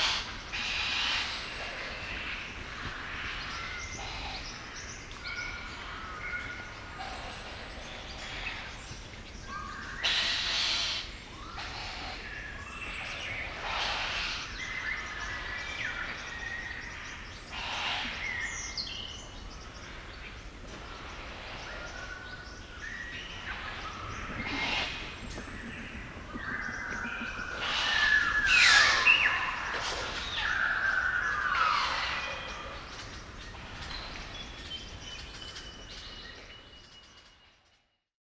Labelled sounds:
Satin Bowerbird (Ptilonorhynchus violaceus)
- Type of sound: call